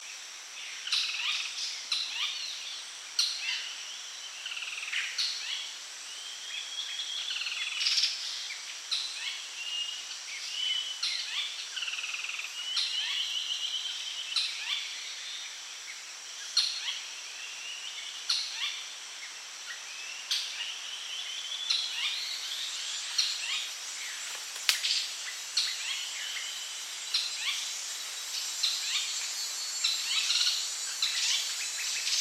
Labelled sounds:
Olive-backed Foliage-gleaner (Automolus infuscatus)
- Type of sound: call
- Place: Kourou, Eaux-Claires, French Guiana
- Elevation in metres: 10
- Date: 2018-03-20 10:30